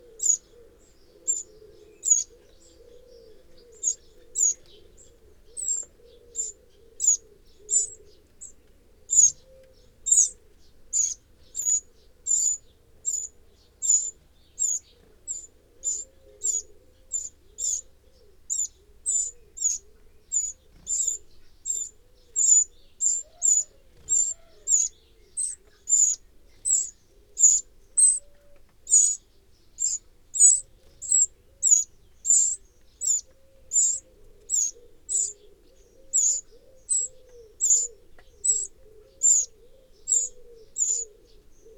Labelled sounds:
Eurasian Wren (Troglodytes troglodytes)